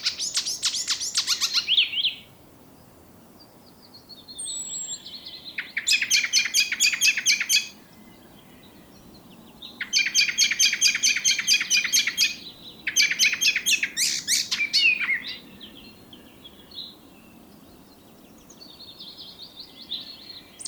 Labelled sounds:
Icterine Warbler (Hippolais icterina)
- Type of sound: song